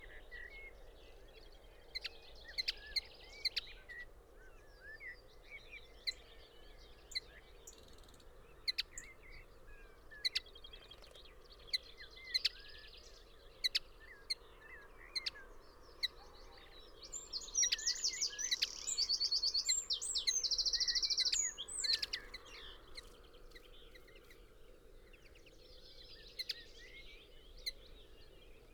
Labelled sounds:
Common Linnet (Linaria cannabina)
- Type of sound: call
- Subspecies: cannabina
- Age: adult
- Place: Ryedale District (near Helperthorpe), North Yorkshire, England, United Kingdom
- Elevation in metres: 80
- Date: 2020-04-29 05:47
- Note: Linnet call ... dpa 4060s in a parabolic to MixPre3 ... not edited ... background noise